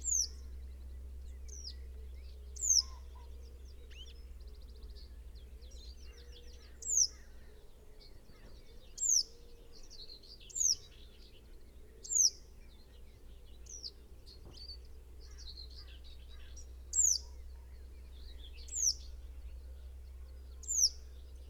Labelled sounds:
Western Yellow Wagtail (Motacilla flava)